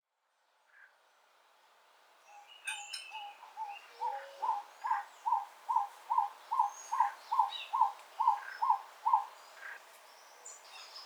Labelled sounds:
Black-tailed Trogon (Trogon melanurus)
- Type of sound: song
- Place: Gamboa village, Panama
- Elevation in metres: 40
- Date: 2023-12-20 07:39